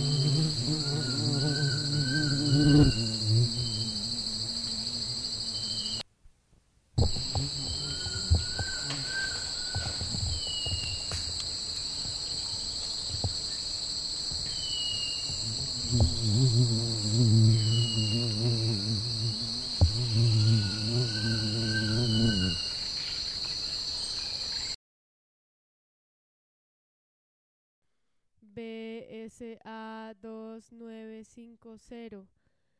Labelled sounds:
Fasciated Antshrike (Cymbilaimus lineatus)